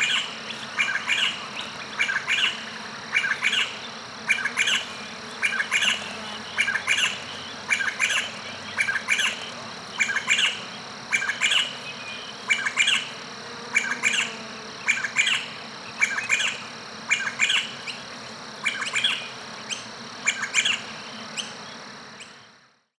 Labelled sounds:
Eastern Rosella (Platycercus eximius)
- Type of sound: call